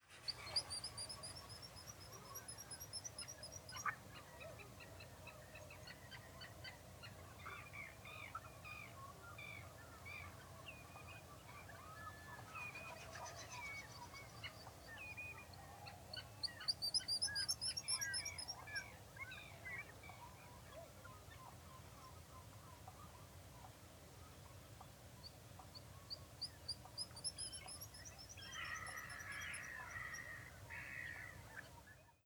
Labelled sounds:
Black Guillemot (Cepphus grylle)
- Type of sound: song
- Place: Holmsund, Västerbottens län, Sweden
- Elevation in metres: 0
- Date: 2019-05-19 04:00